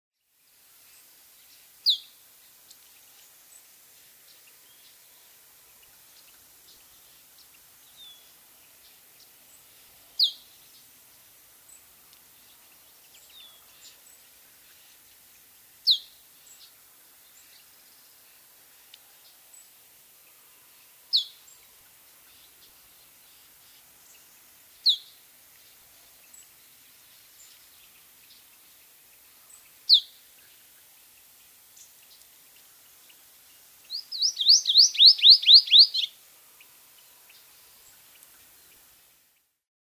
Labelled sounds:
Cinnamon-rumped Seedeater (Sporophila torqueola)
- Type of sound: song
- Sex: male
- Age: adult
- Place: Bird and Butterfly Garden, Tijuana River Valley Regional Park, San Diego Co, California, United States
- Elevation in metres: 10
- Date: 2020-08-04 09:33
- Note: likely escaped from pet trade from just across border in Tijuana, Mexico, Cinnamon-rumped Seedeaters have been in area for a number of years